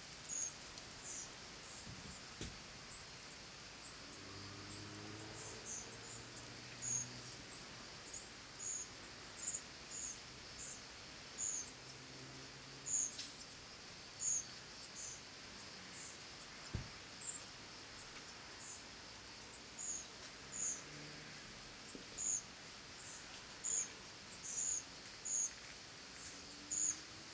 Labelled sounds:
Mediterranean Flycatcher (Muscicapa tyrrhenica)
- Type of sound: call